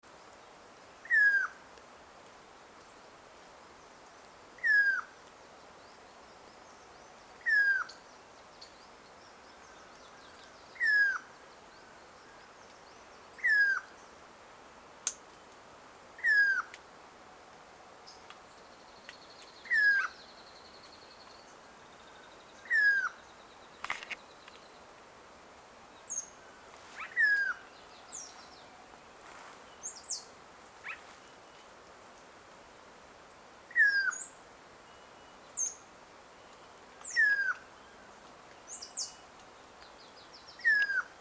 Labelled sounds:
Chestnut-crowned Antpitta (Grallaria ruficapilla)
- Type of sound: call
- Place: Hualgayoc, Cajamarca, Peru
- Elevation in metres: 2700
- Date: 2018-03-08 08:30